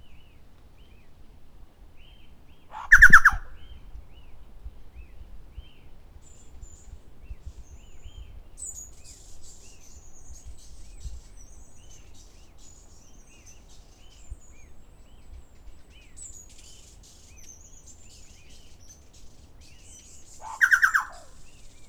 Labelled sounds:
Chucao Tapaculo (Scelorchilus rubecula)